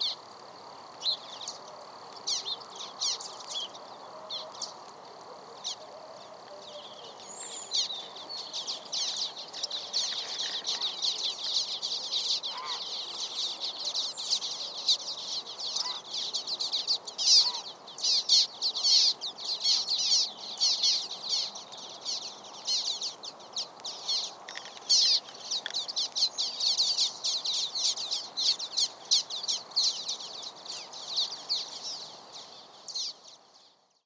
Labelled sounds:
Common Waxbill (Estrilda astrild)
- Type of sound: call